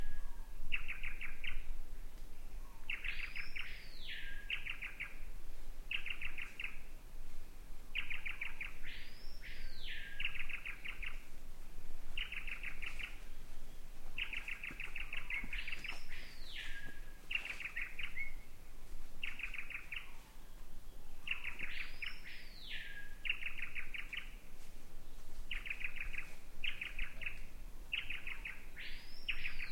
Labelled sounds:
Blue-backed Manakin (Chiroxiphia pareola)
- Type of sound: song
- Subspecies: pareola
- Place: Honey Pond, Karanambu Ranch, Guyana
- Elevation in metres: 100
- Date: 2010-03-19 06:20
- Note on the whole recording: natural vocalization, males lekking, 'tok-tok-tok' call sounds like they are tapping Morse code